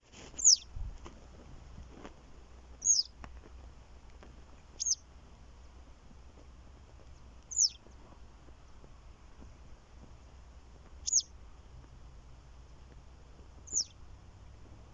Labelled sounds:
Citrine Wagtail (Motacilla citreola)
- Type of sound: call
- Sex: male
- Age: adult
- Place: Ariano nel Polesine (near Ariano), Provincia di Rovigo, Veneto, Italy
- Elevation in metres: 10
- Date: 2021-05-08 11:00